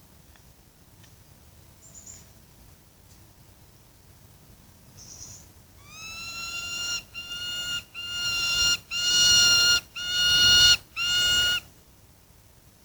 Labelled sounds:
Peregrine Falcon (Falco peregrinus)
- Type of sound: call